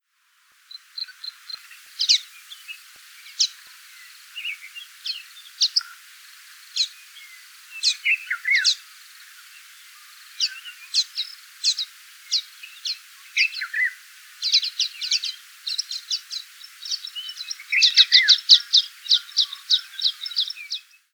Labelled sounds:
Common Waxbill (Estrilda astrild)
- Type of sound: call, flight call
- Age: adult
- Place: City of Matlosana (near Klerksdorp), Southern DC, North West, South Africa
- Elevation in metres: 1300
- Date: 2019-12-01 15:30
- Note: Flock feeding on grass seeds then flying away